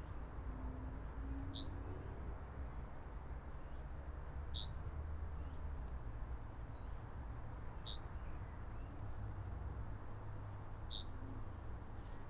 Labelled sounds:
Yellowhammer (Emberiza citrinella)
- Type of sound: call